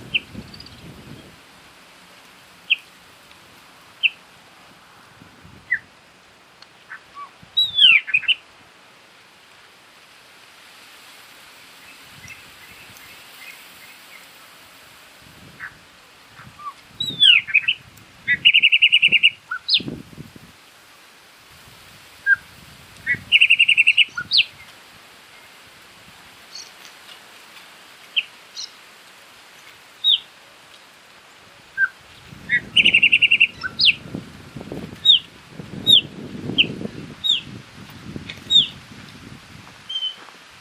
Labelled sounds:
Chopi Blackbird (Gnorimopsar chopi)
- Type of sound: song